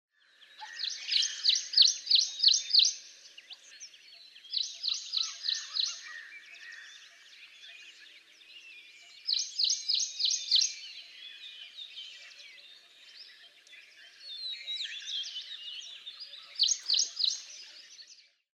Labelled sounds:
Ashy Prinia (Prinia socialis)
- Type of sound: song
- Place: Mysore-Ooty Rooad, The Nilgiris County, Tamil Nadu, India
- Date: 2017-04-18 7:15